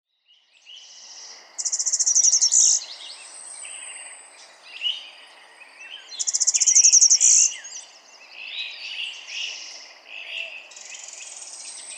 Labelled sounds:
Blue-winged Warbler (Vermivora cyanoptera)
- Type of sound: song
- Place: Hamilton, Essex County, Massachusetts, United States
- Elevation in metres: 30
- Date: 2018-05-23 17:00
- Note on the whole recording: A male perched on the highest branch singing away